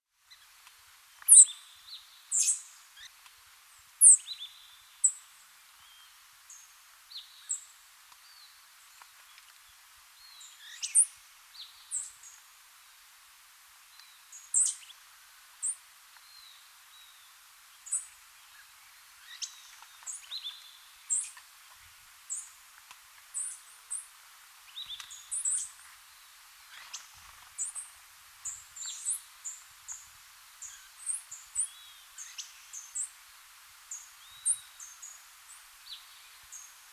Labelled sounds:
White-winged Brushfinch (Atlapetes leucopterus)
- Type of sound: call
- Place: El Limon, Lambayeque, Peru
- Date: 2007-12-25 06:20
- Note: ID certainty 100%. (Archiv. tape 521 side A track 90 seq. A)